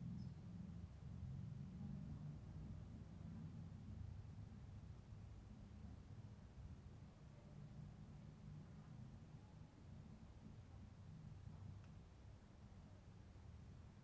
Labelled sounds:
Common Chiffchaff (Phylloscopus collybita)